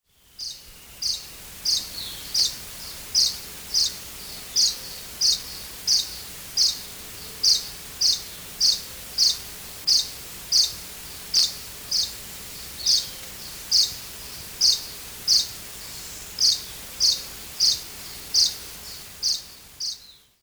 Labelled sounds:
Long-billed Hermit (Phaethornis longirostris)
- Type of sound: song
- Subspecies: baroni
- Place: Manabí: "Tito Santos Biological Station", Ecuador
- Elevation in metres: 50
- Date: 2002-05-28 08:24